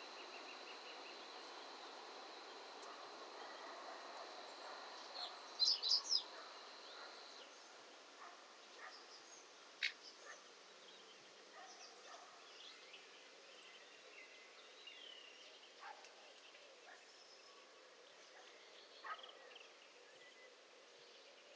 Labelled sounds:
Eurasian Reed Warbler (Acrocephalus scirpaceus)